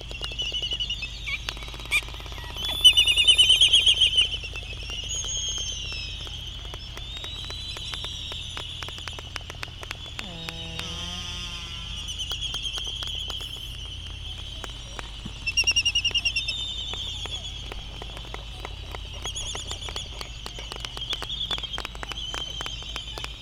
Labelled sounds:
Laysan Albatross (Phoebastria immutabilis)